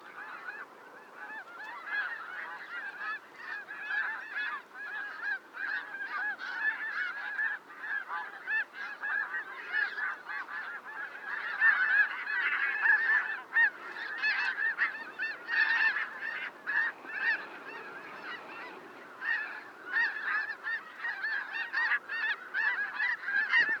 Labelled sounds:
Snow Goose (Anser caerulescens)
- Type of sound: call
- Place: Iona beach regional park, Canada
- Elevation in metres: 0
- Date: 2019-10-14 10:30
- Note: High pass filter (1000 Hz, 6dB), around 1000 of geese